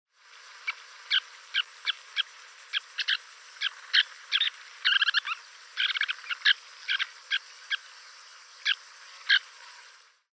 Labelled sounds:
Semipalmated Sandpiper (Calidris pusilla)
- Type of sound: call
- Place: Biolab Road, Canaveral National Seashore, Brevard County, Florida, United States
- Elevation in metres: 0
- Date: 2013-08-17 11:13